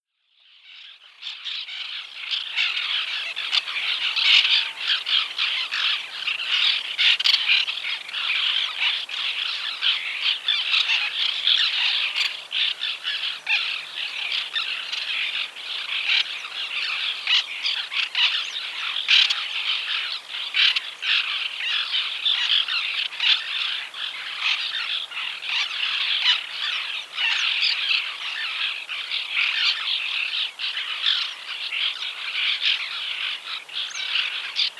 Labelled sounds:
White-winged Tern (Chlidonias leucopterus)
- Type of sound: flight call
- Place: Mayshukur, Aqmola province, Kazakhstan
- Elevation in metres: 320
- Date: 2013-05-14 07:00